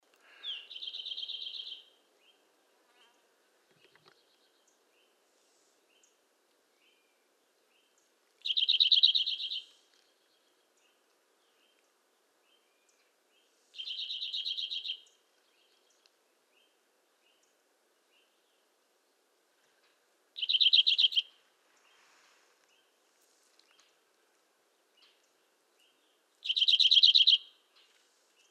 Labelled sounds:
Olive Warbler (Peucedramus taeniatus)
- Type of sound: call, song
- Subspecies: arizonae
- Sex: male
- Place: Mesa El Campanero, Yécora, Sonora, Mexico
- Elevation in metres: 2100
- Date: 2018-05-17 06:34